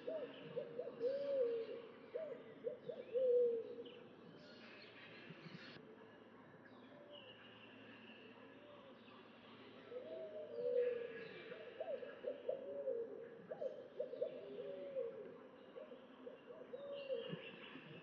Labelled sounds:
Red-billed Pigeon (Patagioenas flavirostris)
- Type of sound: song